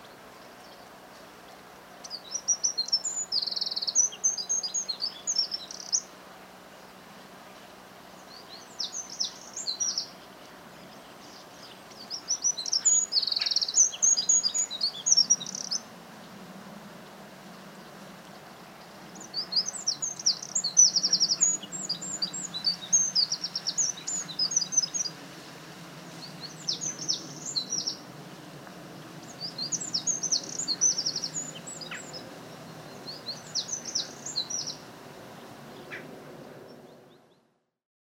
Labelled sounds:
Eurasian Wren (Troglodytes troglodytes)
- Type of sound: song